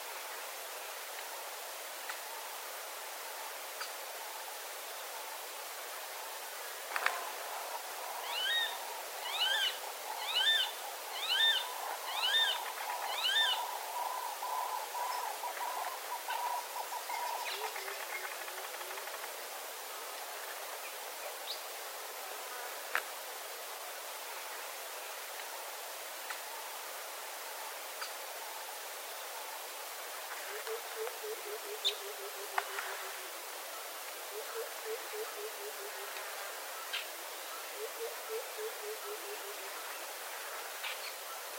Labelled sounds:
Little Green Woodpecker (Campethera maculosa)
- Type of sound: call